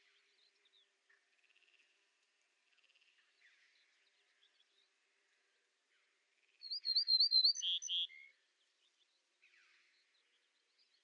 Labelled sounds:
Ortolan Bunting (Emberiza hortulana)
- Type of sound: song